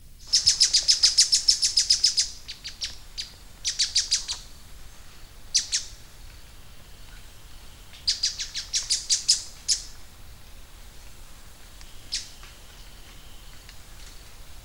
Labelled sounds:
Saw-billed Hermit (Ramphodon naevius)
- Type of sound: ID certainty 100%. (Archiv. tape 323 side A track 9 seq. A)